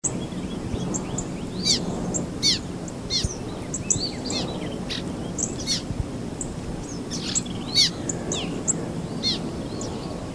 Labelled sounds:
American Cliff Swallow (Petrochelidon pyrrhonota)
- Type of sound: call
- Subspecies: ganieri
- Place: Bridge over Ft. Loudon Lake, Farragut, Tennessee, United States
- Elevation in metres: 100
- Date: 2010-06-29